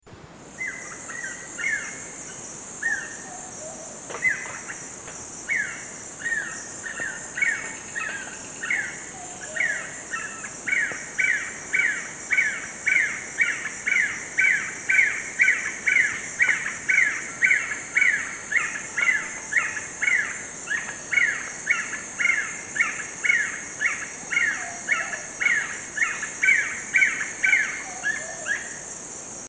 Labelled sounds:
White-fronted Nunbird (Monasa morphoeus)
- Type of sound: song
- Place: Explornapo Lodge, Napo River, Loreto, Peru
- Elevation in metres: 120
- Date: 2004-08-14